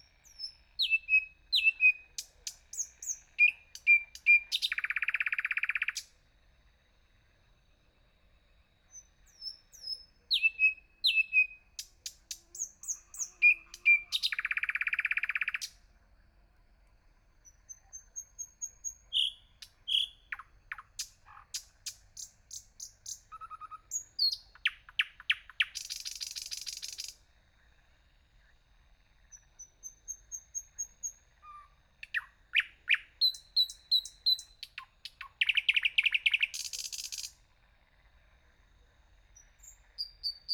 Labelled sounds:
Thrush Nightingale (Luscinia luscinia)
- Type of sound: song